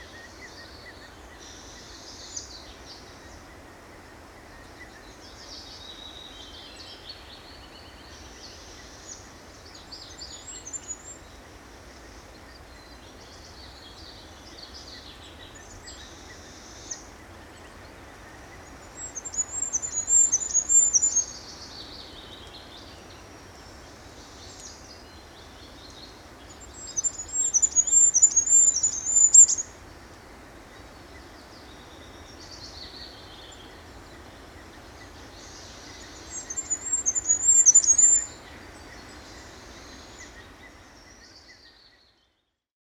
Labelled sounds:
Goldcrest (Regulus regulus)
- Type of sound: song